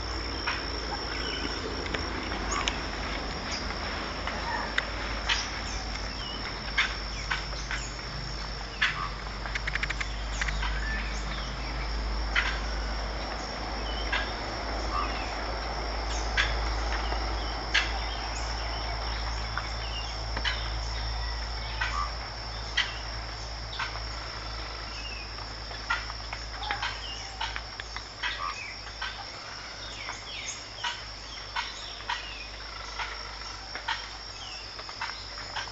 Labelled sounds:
Crested Oropendola (Psarocolius decumanus)
- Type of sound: call